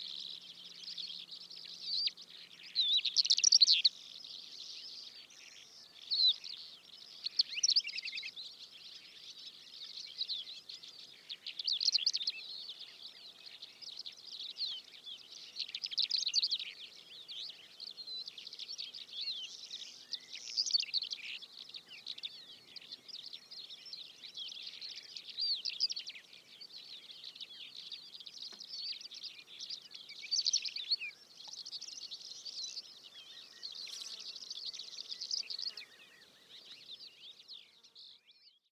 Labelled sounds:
Greater Short-toed Lark (Calandrella brachydactyla)